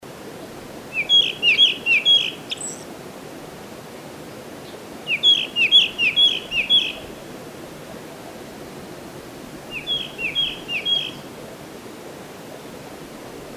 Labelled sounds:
Chiguanco Thrush (Turdus chiguanco)
- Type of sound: call, song
- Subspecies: anthracinus
- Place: La Rioja: near Tres Piedras, Serranías del Famatina, Argentina
- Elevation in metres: 3140
- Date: 2019-11-03 08:22